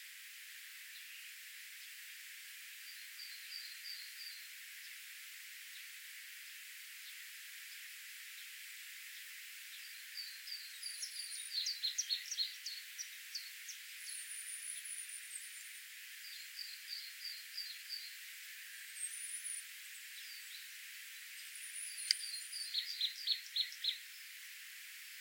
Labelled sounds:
Marsh Tit (Poecile palustris)
- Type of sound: call